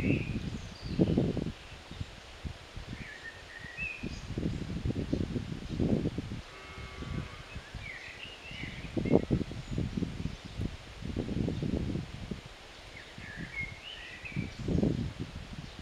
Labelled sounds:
Common Blackbird (Turdus merula)
- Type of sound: song